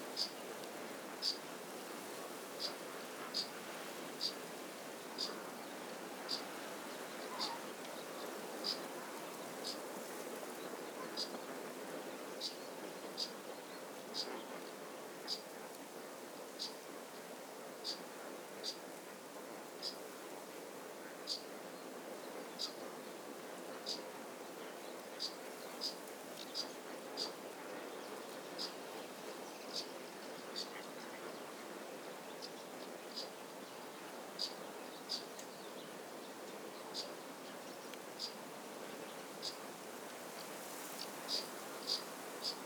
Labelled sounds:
Rock Martin (Ptyonoprogne fuligula)
- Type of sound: flight call